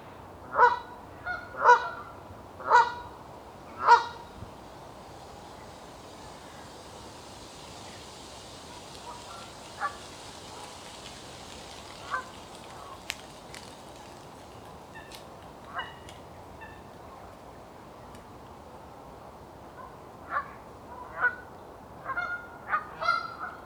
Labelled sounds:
Canada Goose (Branta canadensis)
- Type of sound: call